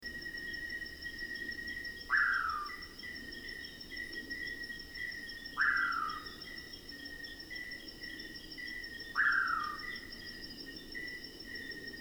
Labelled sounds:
Ocellated Poorwill (Nyctiphrynus ocellatus)
- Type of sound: song
- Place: Estação Ecológica de Santa Lúcia, Santa Teresa, Espírito Santo, Brazil
- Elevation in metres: 650
- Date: 2016-08-17 22:30
- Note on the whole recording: Was singing perched on a branch in the canopy (15 meters high)